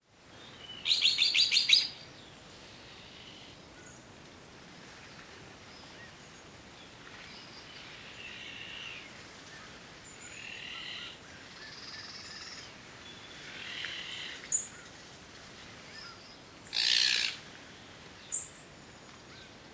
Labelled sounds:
Iberian Magpie (Cyanopica cooki)
- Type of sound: call, flight call
- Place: Santo Estêvão, Tavira, Faro, Portugal
- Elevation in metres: 10
- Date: 2019-12-06 17:25